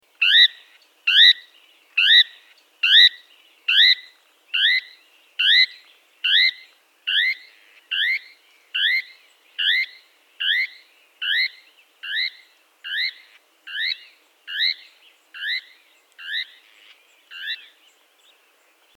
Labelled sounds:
Dusky Tapaculo (Scytalopus fuscus)
- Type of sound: song
- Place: Lago Colbun, VII Region, Chile
- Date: 2010-02-03 07:20